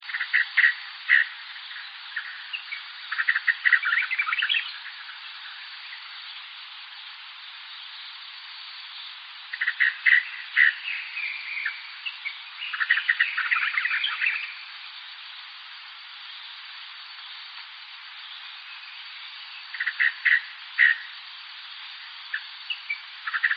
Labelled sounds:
Little Greenbul (Eurillas virens)
- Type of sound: song
- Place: Ndundulu, Udzungwa Mts, Iringa Region, Tanzania
- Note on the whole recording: Rather course for this size greenbul